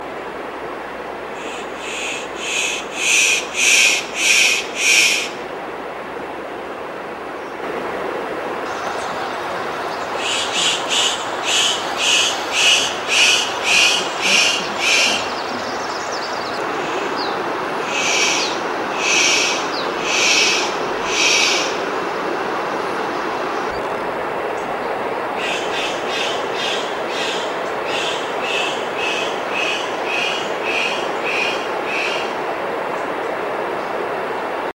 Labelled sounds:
Greater Lophorina (Lophorina superba)
- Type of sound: song
- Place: near Kumul Lodge, Enga province, Papua New Guinea
- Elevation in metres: 2800
- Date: 2008-08-20 07:00
- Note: The same bird calling on 4 separate occasions